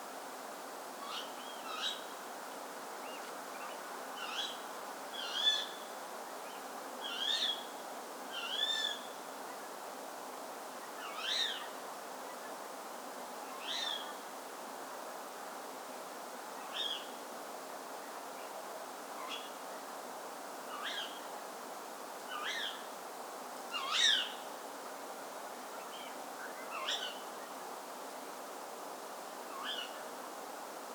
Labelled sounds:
Tawny Owl (Strix aluco)
- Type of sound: call
- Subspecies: sylvatica
- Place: Knott End-on-Sea, Fylde, Lancashire, England, United Kingdom
- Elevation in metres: 0
- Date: 2020-09-18 22:45